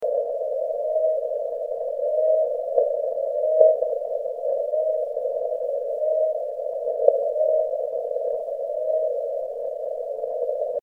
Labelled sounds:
Common Ground Dove (Columbina passerina)
- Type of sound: song
- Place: Bahía Jiquilisco-Cantón Salinas de Sisiguayo, El Salvador
- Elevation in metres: 6
- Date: 2014-01-11 10:30